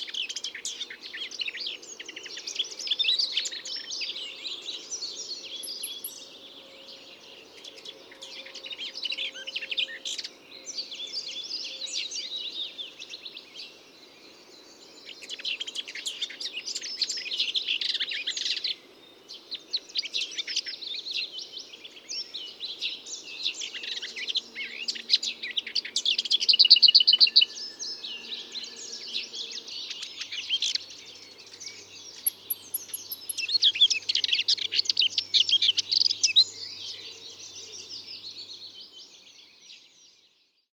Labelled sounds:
Lesser Whitethroat (Curruca curruca)
- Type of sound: song